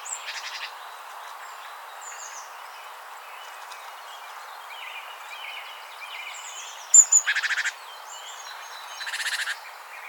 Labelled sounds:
Great Tit (Parus major)
- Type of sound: call